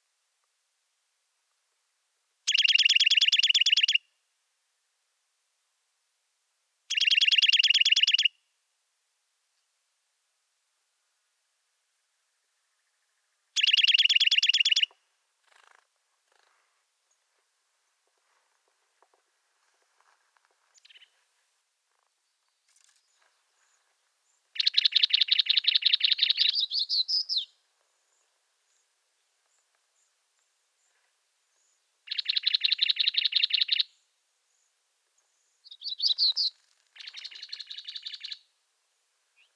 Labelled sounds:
Juniper Titmouse (Baeolophus ridgwayi)